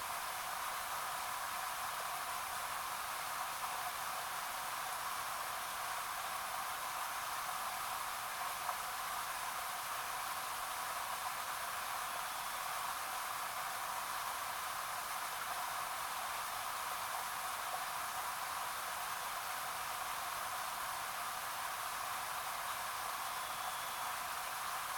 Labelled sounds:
Varied Thrush (Ixoreus naevius)
- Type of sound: song